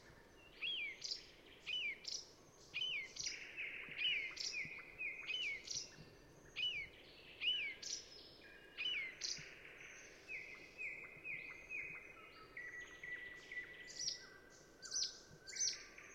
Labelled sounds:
Marsh Warbler (Acrocephalus palustris)
- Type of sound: song
- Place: Sandemar, Sweden
- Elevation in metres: 15
- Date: 2012-05-22